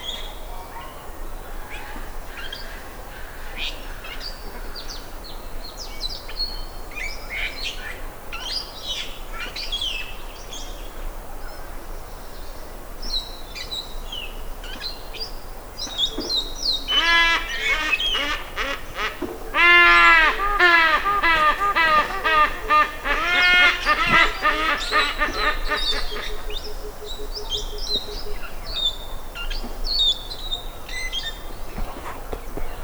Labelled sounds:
Silvery-cheeked Hornbill (Bycanistes brevis)
- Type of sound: song